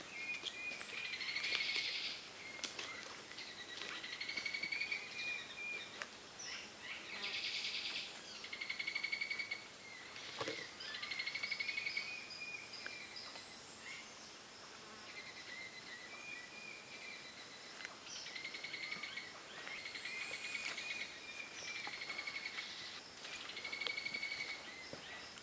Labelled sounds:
Zimmer's Tody-Tyrant (Hemitriccus minimus)
- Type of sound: song
- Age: adult
- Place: Feliz Natal, Fazenda Bahia, Mato Grosso, Brazil
- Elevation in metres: 360
- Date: 2023-02-22 9:54
- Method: in the hand